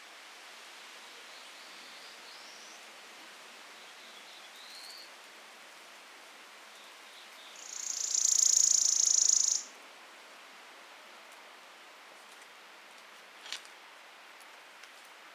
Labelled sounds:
Worm-eating Warbler (Helmitheros vermivorum)
- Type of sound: song